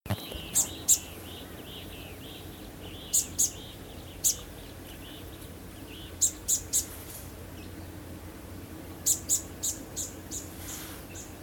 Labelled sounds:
Golden-crowned Warbler (Basileuterus culicivorus)
- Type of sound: call
- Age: adult
- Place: Jaboticabal, São Paulo, Brazil
- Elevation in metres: 550
- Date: 2020-07-26 07:25